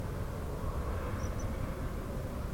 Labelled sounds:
Tree Pipit (Anthus trivialis)
- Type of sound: flight call
- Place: Abcoude, De Ronde Venen, Utrecht, Netherlands
- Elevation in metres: 0
- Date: 2019-08-28 02:00
- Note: boompieper